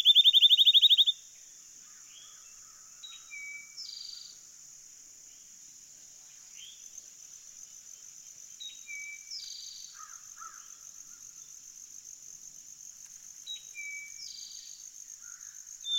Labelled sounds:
Field Sparrow (Spizella pusilla)
- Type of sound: song